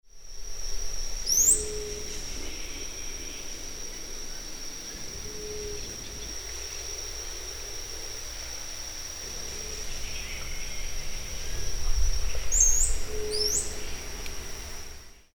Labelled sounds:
Hook-billed Hermit (Glaucis dohrnii)
- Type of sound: flight call
- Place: Camacan, Bahia, Brazil
- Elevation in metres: 190
- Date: 2020-08-03 08:30